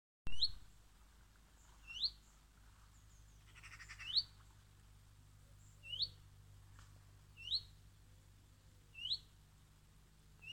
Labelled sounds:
Willow Warbler (Phylloscopus trochilus)
- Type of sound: call
- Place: Great Britain (near Stanford on Avon), Northamptonshire, England, United Kingdom
- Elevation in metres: 110
- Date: 2020-06-24 14:18